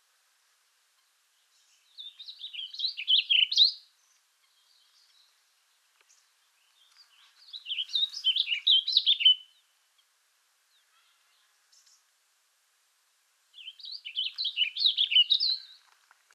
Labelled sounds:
Warbling Vireo (Vireo gilvus)
- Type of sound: song